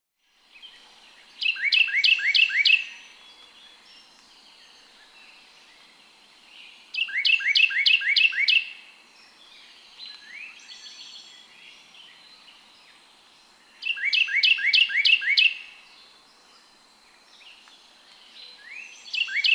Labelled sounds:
Carolina Wren (Thryothorus ludovicianus)
- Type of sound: song
- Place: Skippack (near Collegeville), Montgomery, Pennsylvania, United States
- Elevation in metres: 50
- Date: 2015-06-06 06:25